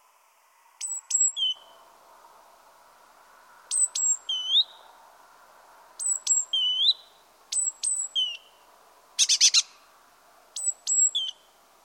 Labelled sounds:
Great Tit (Parus major)